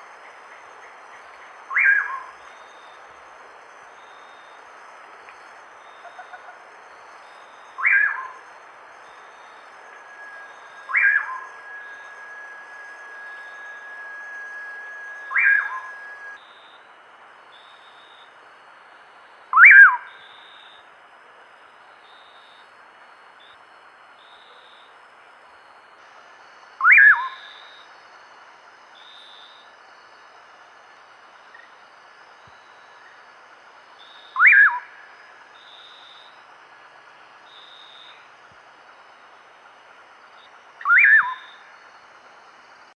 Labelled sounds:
Pauraque (Nyctidromus albicollis)
- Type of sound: song